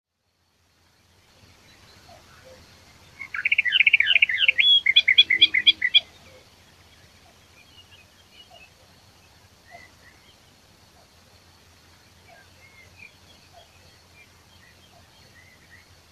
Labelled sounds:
Eastern Orphean Warbler (Curruca crassirostris)
- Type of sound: song
- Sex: male
- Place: Markov kamak, Strelcha, Pazardzhik Province, Bulgaria
- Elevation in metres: 600
- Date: 2016-05-07 19:59